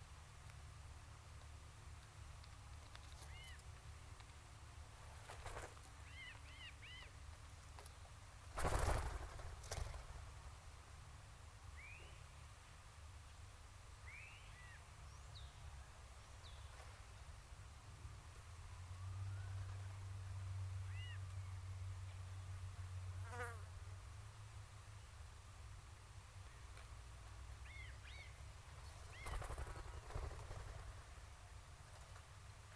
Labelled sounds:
Iberian Magpie (Cyanopica cooki)